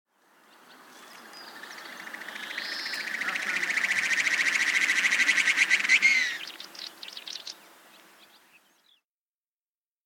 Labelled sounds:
Swinhoe's Snipe (Gallinago megala)
- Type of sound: call, song
- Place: Niirala, Tohmajärvi, North Karelia, Finland
- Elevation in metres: 80
- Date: 2008-06-18
- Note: Flightsong, heard occasionally every 30 seconds. More active after sunrise